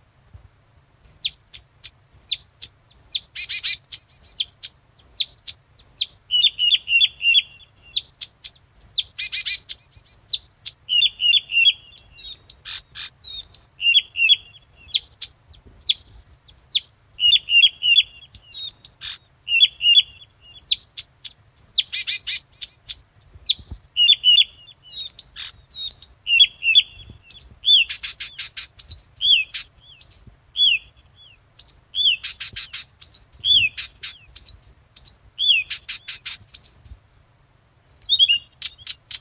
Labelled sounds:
Blyth's Reed Warbler (Acrocephalus dumetorum)